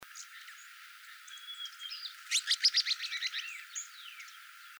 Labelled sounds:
White-crowned Sparrow (Zonotrichia leucophrys)
- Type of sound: chatter call
- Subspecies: gambelii
- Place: Portal, Arizona, United States
- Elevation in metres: 1400
- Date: 2010-03-11 09:21
- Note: wintering bird